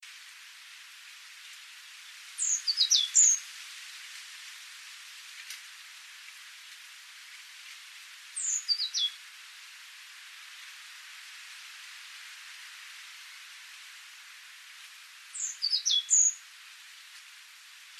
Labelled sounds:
African Blue Tit (Cyanistes teneriffae)
- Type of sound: song
- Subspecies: teneriffae
- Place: Isla de la Gomera (near Hermigua), Santa Cruz de Tenerife, Canarias, Spain
- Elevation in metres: 900
- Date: 2019-02-24 17:00